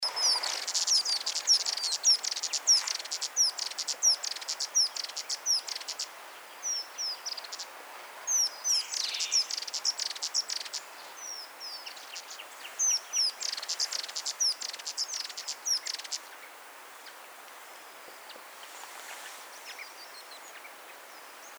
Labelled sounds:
Red-tailed Comet (Sappho sparganurus)
- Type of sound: call
- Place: Middle Cerro Tunari, Cochabamba dept., Bolivia
- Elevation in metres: 3400
- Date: 2014-09-13 08:30
- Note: Chase call given in response to playback from one of several individuals (not sure which was vocalizing) that were foraging amid flowering bushes on steep slope in semi-arid montane growth with scattered agricultural plots